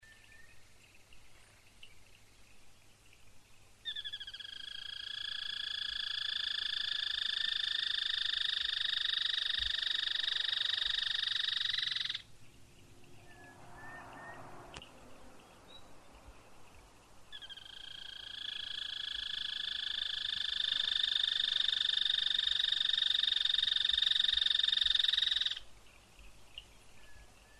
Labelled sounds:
Trilling Tapaculo (Scytalopus parvirostris)
- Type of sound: song
- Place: Bolivia 70km to Cochabamba on rd to SantaCruz, Bolivia
- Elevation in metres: 2750
- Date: 2005-10-06 10:35